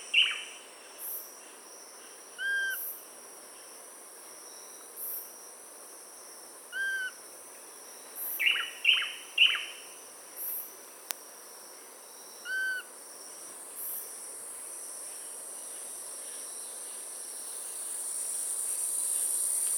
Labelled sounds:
Blue Manakin (Chiroxiphia caudata)
- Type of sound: song